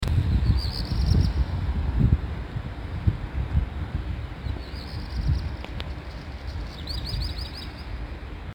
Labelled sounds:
Black Redstart (Phoenicurus ochruros)
- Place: Meppel, Oliemolenweg (near Meppel), Meppel, Drenthe, Netherlands
- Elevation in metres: 0
- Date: 2022-04-14 06:00